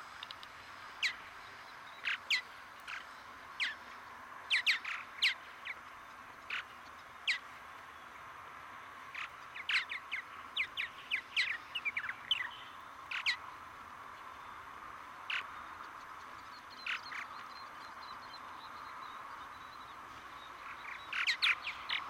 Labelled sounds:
Purple Martin (Progne subis)